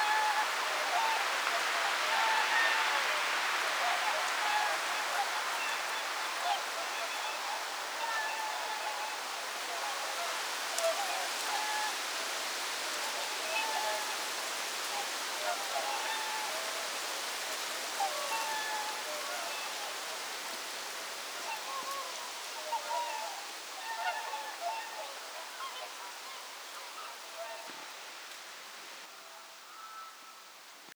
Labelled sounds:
Whooper Swan (Cygnus cygnus)